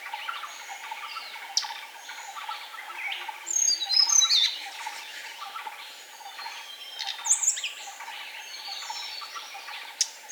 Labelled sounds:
Blue-throated Blue Flycatcher (Cyornis rubeculoides)
- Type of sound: song